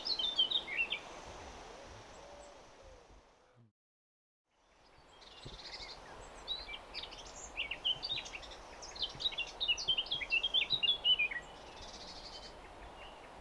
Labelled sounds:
Eurasian Blackcap (Sylvia atricapilla)
- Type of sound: song